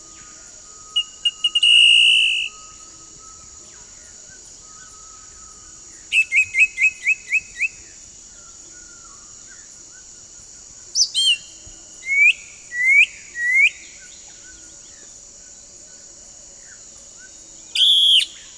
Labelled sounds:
Lawrence's Thrush (Turdus lawrencii)
- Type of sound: song